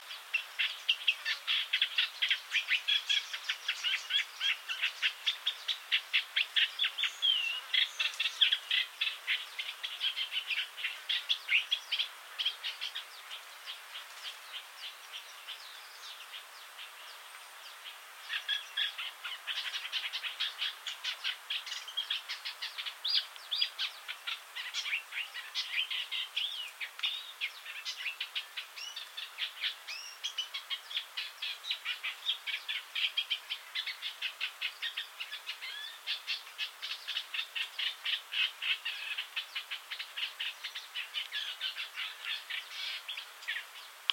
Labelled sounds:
African Reed Warbler (Acrocephalus baeticatus)
- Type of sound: song
- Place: Mazimbu, Morogoro, Tanzania
- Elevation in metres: 500
- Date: 2011-12-09 09:00